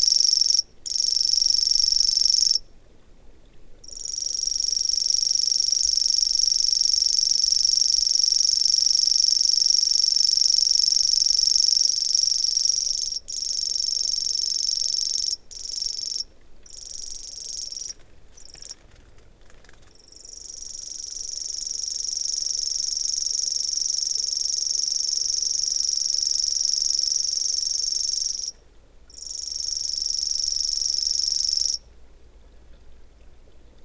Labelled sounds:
Common Grasshopper Warbler (Locustella naevia)
- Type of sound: song